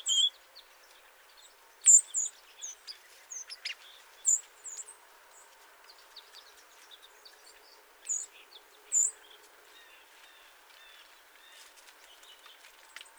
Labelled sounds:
White-throated Sparrow (Zonotrichia albicollis)